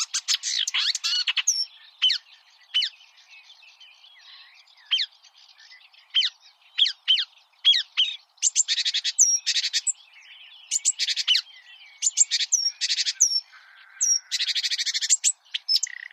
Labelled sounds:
Marsh Warbler (Acrocephalus palustris)
- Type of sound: song